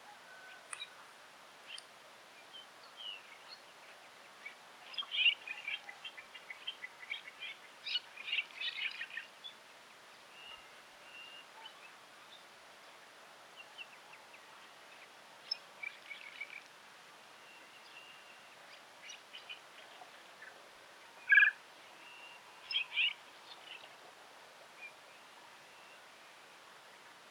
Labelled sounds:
Red-rumped Swallow (Cecropis daurica)
- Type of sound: call